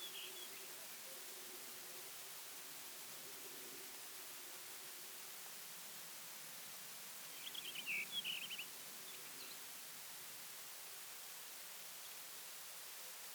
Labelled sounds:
Common Rock Thrush (Monticola saxatilis)
- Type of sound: song